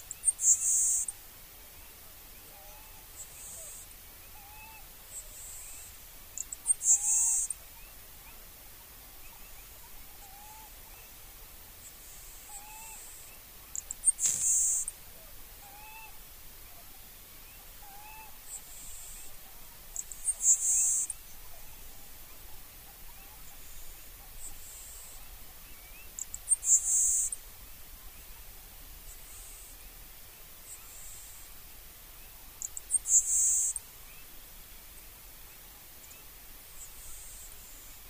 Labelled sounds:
LeConte's Sparrow (Ammospiza leconteii)
- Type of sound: song